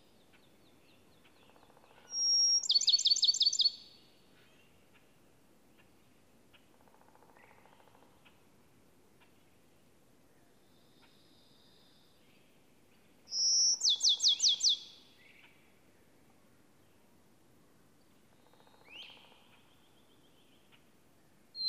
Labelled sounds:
Bachman's Sparrow (Peucaea aestivalis)
- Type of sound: song